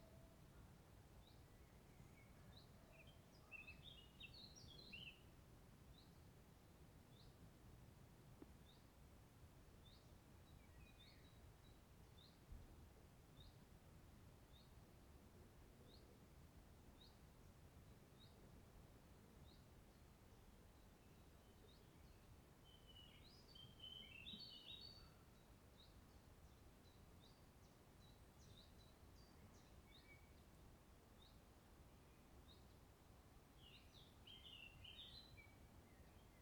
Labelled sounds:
Common Chiffchaff (Phylloscopus collybita)